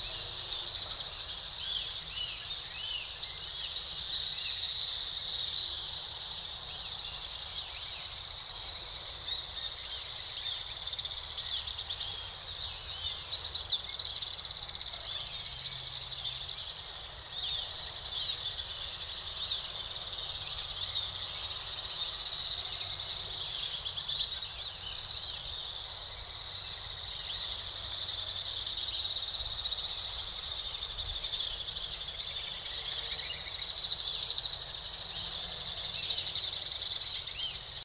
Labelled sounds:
Alpine Swift (Tachymarptis melba)